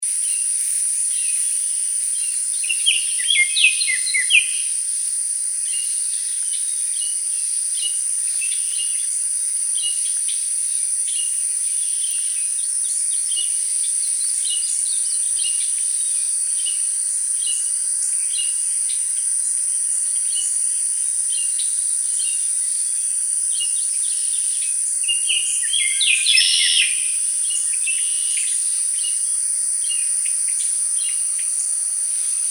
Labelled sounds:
Baltimore Oriole (Icterus galbula)
- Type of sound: call, song
- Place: United States Richfield River Silt area, East Baton Rouge Parish, LA, United States
- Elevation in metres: 30
- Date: 2012-05-27 8:05